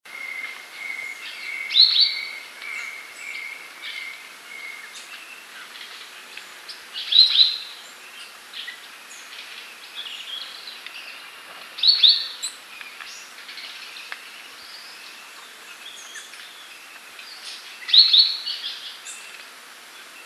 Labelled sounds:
Violaceous Euphonia (Euphonia violacea)
- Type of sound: call
- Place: Estação Ecológica de Murici, Murici, Alagoas, Brazil
- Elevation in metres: 580
- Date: 2007-04-20 10:35